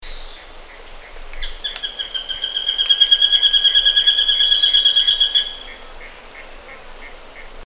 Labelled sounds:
Red-stained Woodpecker (Veniliornis affinis)
- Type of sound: canto
- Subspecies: ruficeps
- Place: Abunã - Transecto 10 - MD, Porto Velho-RO, Rondônia, Brazil
- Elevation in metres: 105
- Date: 2015-11-08 08:45
- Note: habitat:Amazônia - Campinarana; recorder:Sony PCM-M10; microphone:Sennheiser ME-066; volume setting:7.; weather:Ensolarado